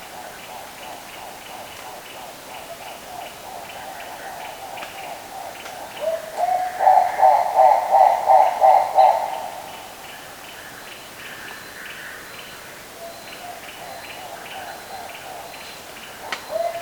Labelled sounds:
Livingstone's Turaco (Tauraco livingstonii)
- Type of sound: song